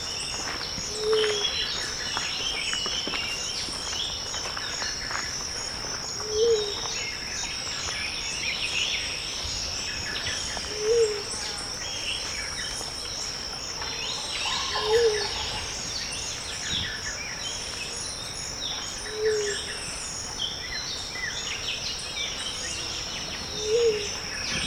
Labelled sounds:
Lined Quail-Dove (Zentrygon linearis)
- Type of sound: song
- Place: near La Minca below RNA El Dorado, Sierra de Santa Marta, Magdalena, Colombia
- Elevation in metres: 800
- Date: 2016-04-03 09:00